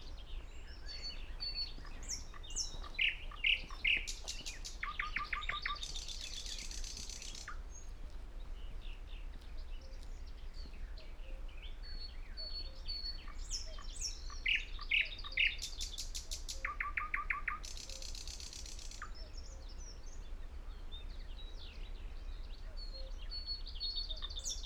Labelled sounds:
Thrush Nightingale (Luscinia luscinia)
- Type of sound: song